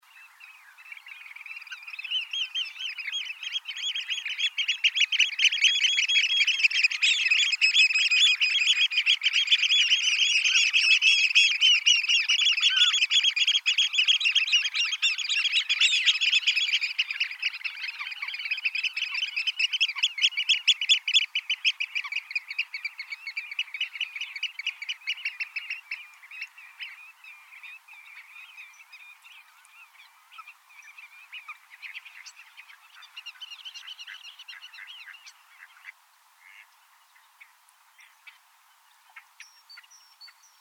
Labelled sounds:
Eurasian Oystercatcher (Haematopus ostralegus)
- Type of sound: alarm call, song
- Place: Buytenpark dgp, Zoetermeer, ZH, Netherlands
- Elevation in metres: -5
- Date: 2014-03-13 10:45